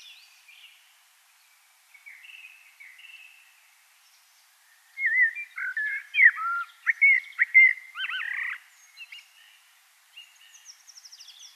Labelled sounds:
Common Blackbird (Turdus merula)
- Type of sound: song